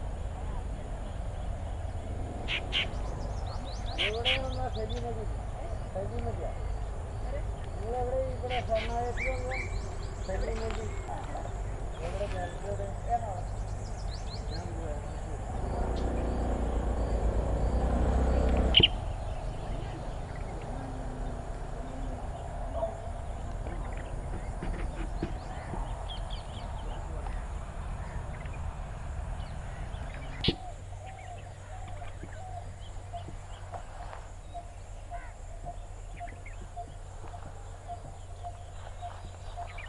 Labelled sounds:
Jerdon's Leafbird (Chloropsis jerdoni)
- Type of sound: call